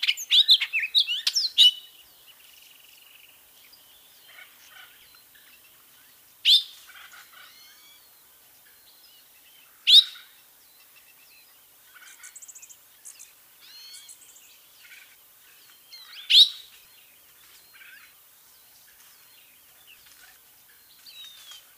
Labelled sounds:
Hooded Oriole (Icterus cucullatus)